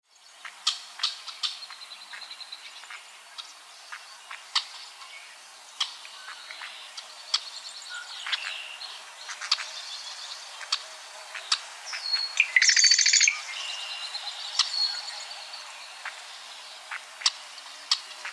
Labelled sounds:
Marsh Wren (Cistothorus palustris)
- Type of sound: call, song
- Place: Canada Baie-du-Febvre, Canada
- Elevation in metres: 10
- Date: 2013-06-09 08:45